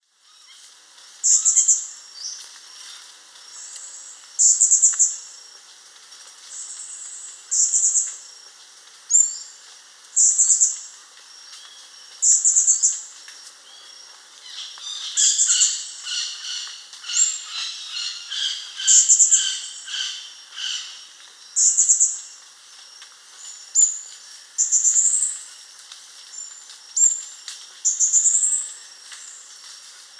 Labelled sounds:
Palawan Flowerpecker (Prionochilus plateni)
- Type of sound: call, song
- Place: Irawan Eco Park, Puerto Princesa, Palawan, MIMAROPA, Philippines
- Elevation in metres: 70
- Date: 2024-03-19 07:36